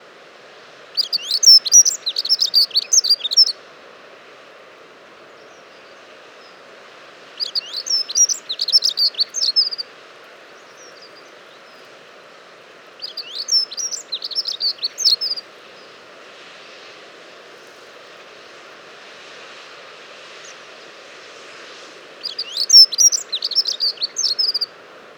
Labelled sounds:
Dunnock (Prunella modularis)
- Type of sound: song
- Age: adult
- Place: Tendring District (near Walton-on-the-Naze), Essex, England, United Kingdom
- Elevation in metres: 20
- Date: 2024-02-25 09:45
- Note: The bird was singing from a small tree in an area of bushes, trees and grassland by the coast. The sea can be heard in the background